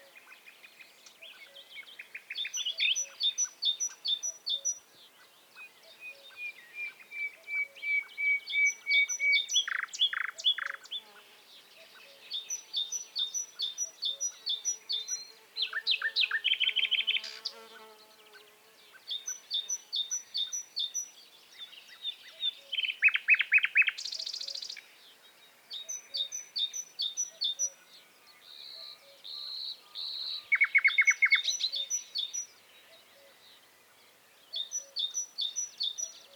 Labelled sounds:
Great Tit (Parus major)
- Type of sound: song